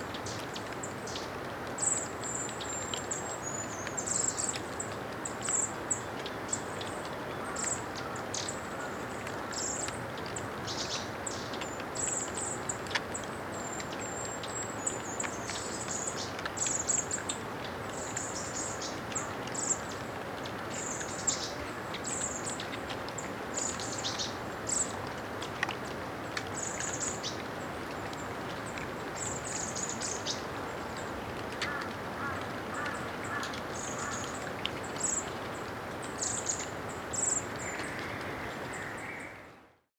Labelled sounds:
Rufous-fronted Bushtit (Aegithalos iouschistos)
- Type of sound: call